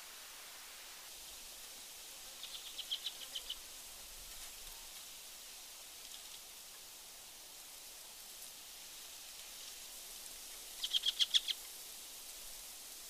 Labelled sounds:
Montagu's Harrier (Circus pygargus)
- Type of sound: alarm call